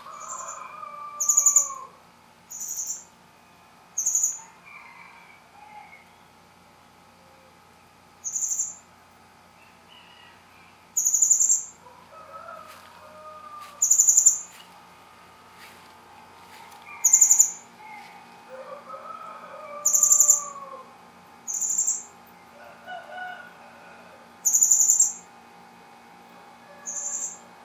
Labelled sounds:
Ferruginous Pygmy Owl (Glaucidium brasilianum)